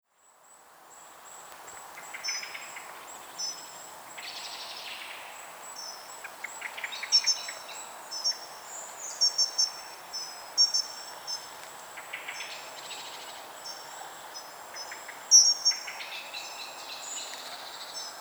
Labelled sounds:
Dunnock (Prunella modularis)
- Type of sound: alarm call
- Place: Naturpark Stromberg-Heuchelberg, Baden-Württemberg, Germany
- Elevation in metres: 340
- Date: 2014-11-07
- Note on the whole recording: Small clearing in mixed forest. Dusk